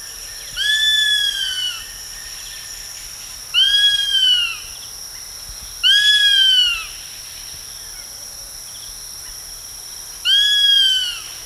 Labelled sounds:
Black Sparrowhawk (Accipiter melanoleucus)
- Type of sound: call